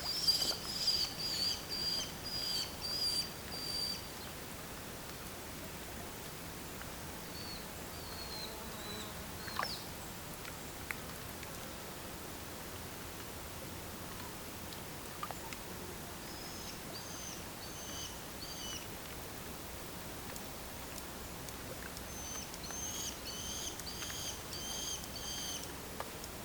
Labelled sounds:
Red-footed Falcon (Falco vespertinus)
- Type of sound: begging call